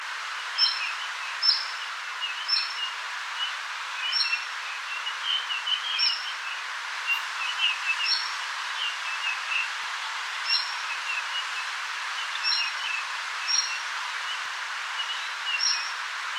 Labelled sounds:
Cinnamon-chested Bee-eater (Merops oreobates)
- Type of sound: call
- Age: adult
- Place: Mullers Mountain Lodge, Lushoto, Tanga Region, Tanzania
- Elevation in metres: 1600
- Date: 2018-12-17 07:00
- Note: Zoom H5 Telinga MKII in secondary growth forest, Starred Forest-robin seen